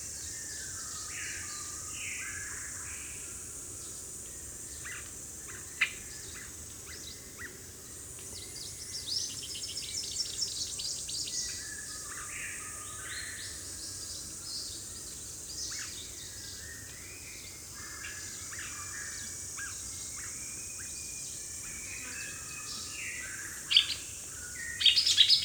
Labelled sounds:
Malabar Woodshrike (Tephrodornis sylvicola)
- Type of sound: call